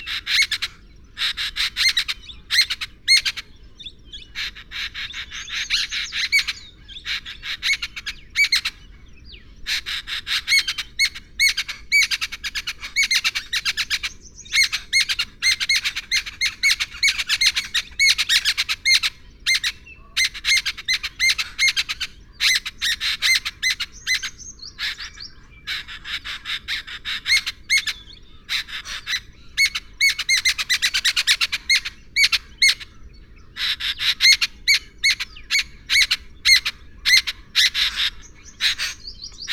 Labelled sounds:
Jungle Babbler (Argya striata)
- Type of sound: call